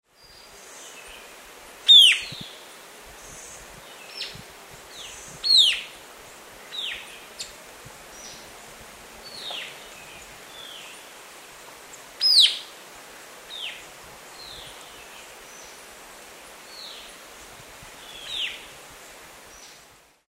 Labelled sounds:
White-capped Tanager (Sericossypha albocristata)
- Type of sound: call
- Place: DCS Campoalegre - Carretera entrada San Vicente, Santa Rosa de Cabal, Risaralda, Colombia
- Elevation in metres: 2600
- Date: 2019-07-06 11:00